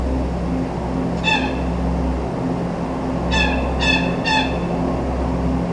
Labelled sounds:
Eurasian Coot (Fulica atra)
- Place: Arrondissement de Molsheim (near Marlenheim), Bas-Rhin, Grand Est, France
- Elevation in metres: 200
- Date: 2022-02-08 23:30